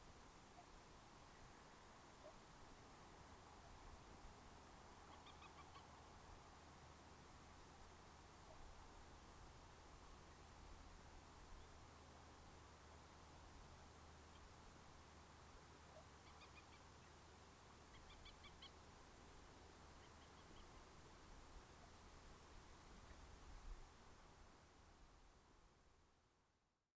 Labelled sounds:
Common Moorhen (Gallinula chloropus)
- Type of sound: nocturnal flight call